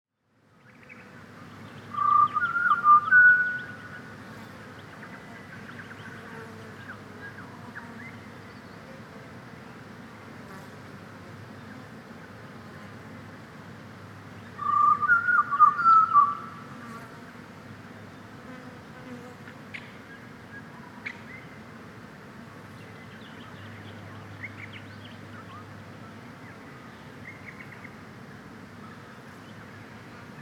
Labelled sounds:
Pied Butcherbird (Cracticus nigrogularis)
- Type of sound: dawn song
- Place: Bimbi, New South Wales, Australia
- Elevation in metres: 480
- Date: 2021-10-09 07:00